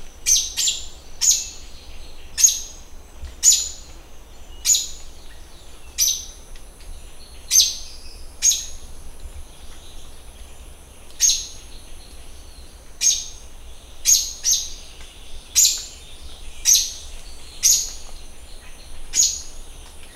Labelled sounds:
Bernier's Vanga (Oriolia bernieri)
- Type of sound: call